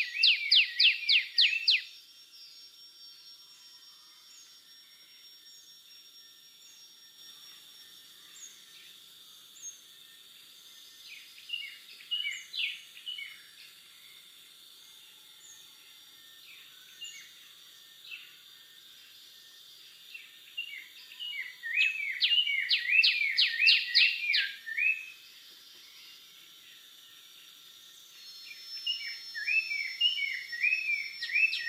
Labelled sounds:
Sooty-capped Babbler (Malacopteron affine)
- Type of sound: song